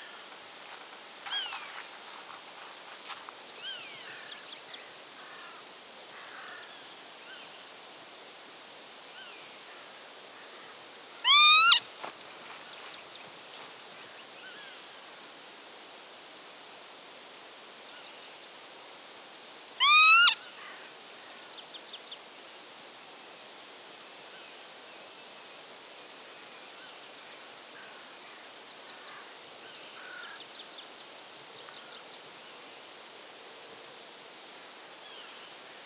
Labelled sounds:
Northern Lapwing (Vanellus vanellus)
- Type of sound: alarm call